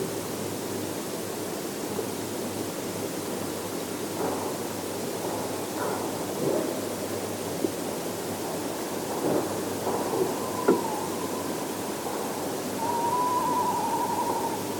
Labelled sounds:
Tawny Owl (Strix aluco)
- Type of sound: song